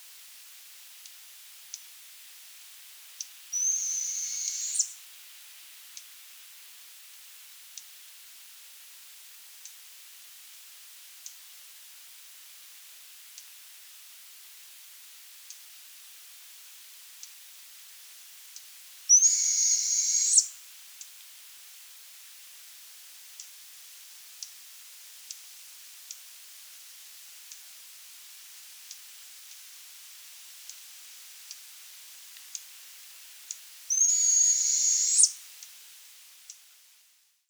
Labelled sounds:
Northern Hawk-Owl (Surnia ulula)